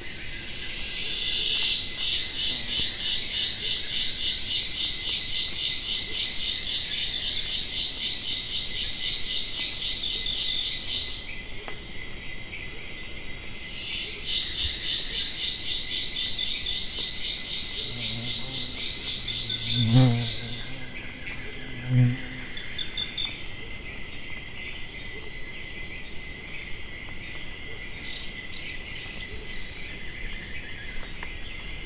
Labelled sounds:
Speckled Spinetail (Cranioleuca gutturata)
- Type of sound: song